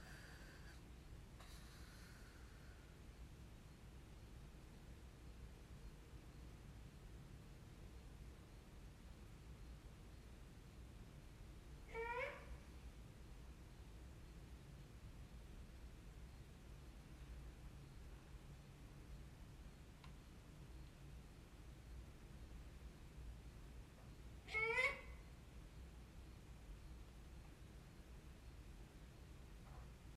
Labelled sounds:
Great Horned Owl (Bubo virginianus)
- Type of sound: call